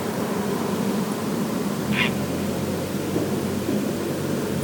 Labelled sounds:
Purple Heron (Ardea purpurea)
- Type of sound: nocturnal flight call
- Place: Solsonès (near Solsona), Lleida, Catalunya, Spain
- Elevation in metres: 700
- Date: 2020-04-15 00:00